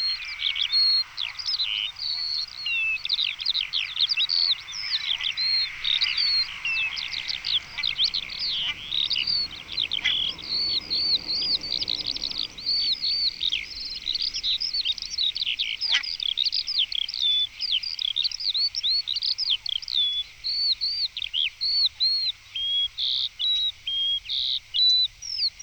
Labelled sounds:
Eurasian Skylark (Alauda arvensis)
- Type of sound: song